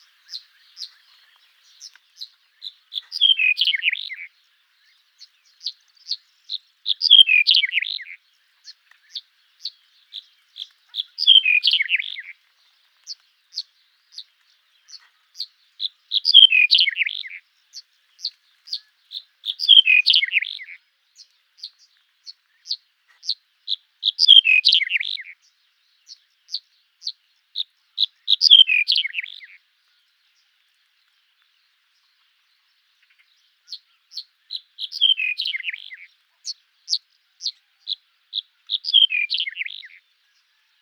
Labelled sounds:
Black-headed Bunting (Emberiza melanocephala)
- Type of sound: call, song
- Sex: male
- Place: Comuna Dobromir, Județul Constanța, Romania
- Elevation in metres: 170
- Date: 2014-06-21 04:30